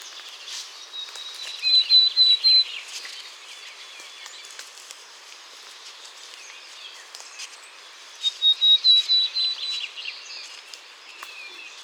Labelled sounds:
Willow Tit (Poecile montanus)
- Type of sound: song
- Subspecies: montanus
- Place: Saint-Jean-Saint-Nicolas, Hautes-Alpes, Provence-Alpes-Côte d'Azur, France
- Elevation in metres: 1800
- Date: 2021-05-29 06:00